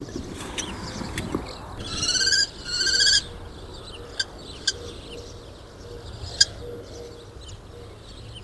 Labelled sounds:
Common Kestrel (Falco tinnunculus)
- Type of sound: call
- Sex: male
- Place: Zona Poponaio, Grosseto, Italy
- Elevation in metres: 10
- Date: 2008-05-25
- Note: The male is flying near the nest where the female is sitting on eggs